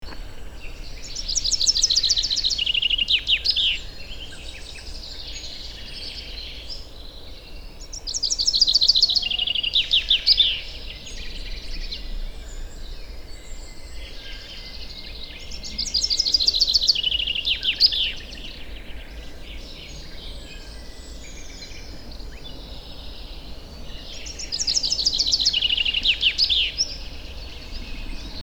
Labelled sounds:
Common Chaffinch (Fringilla coelebs)
- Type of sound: song
- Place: Saint-Bauzille-de-Putois, Hérault, Languedoc-Roussillon Midi-Pyrénées, France
- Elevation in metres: 140
- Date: 2016-05-08 09:30